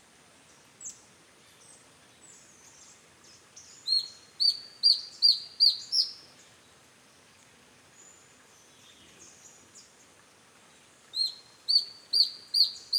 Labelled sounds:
Magdalena Antbird (Sipia palliata)
- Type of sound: song